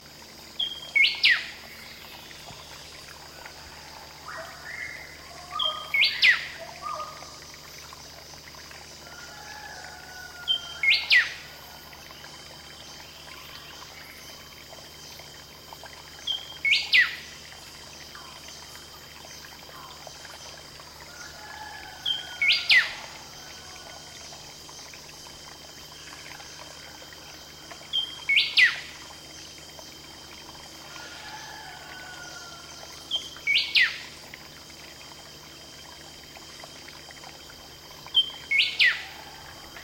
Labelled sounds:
Black-sided Robin (Poecilodryas hypoleuca)
- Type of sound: song
- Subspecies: hypoleuca
- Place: Tangguh, West Papua, Indonesia
- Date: 2002-03-25 05:45